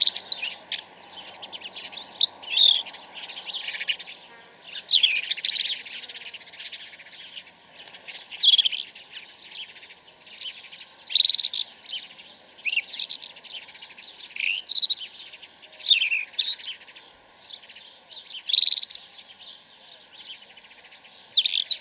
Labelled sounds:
Rufous-tailed Scrub Robin (Cercotrichas galactotes)
- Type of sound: song